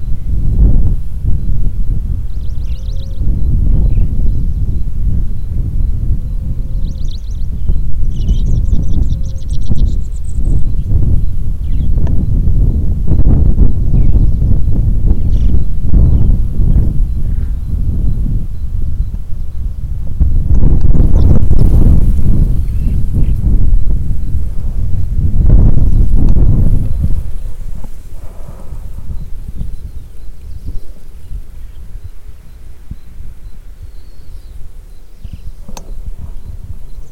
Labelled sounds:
Greater Yellow Finch (Sicalis auriventris)
- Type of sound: song